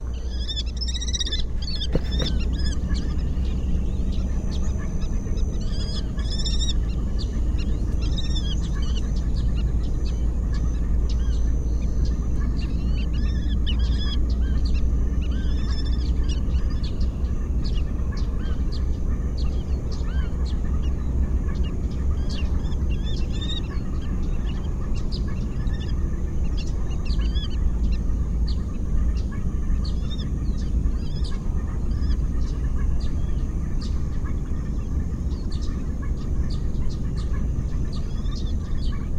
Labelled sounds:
Aplomado Falcon (Falco femoralis)
- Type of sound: call, flight call
- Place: Minatitlan, refineria de SAnta Alejandrina, Veracruz, Mexico
- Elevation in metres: 40
- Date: 2015-12-01 17:00